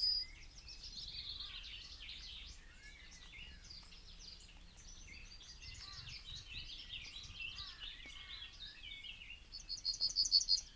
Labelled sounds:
Yellowhammer (Emberiza citrinella)
- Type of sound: song